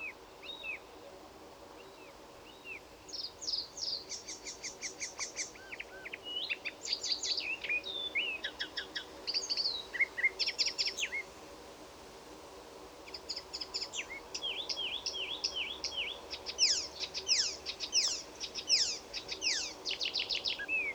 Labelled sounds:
Icterine Warbler (Hippolais icterina)
- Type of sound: song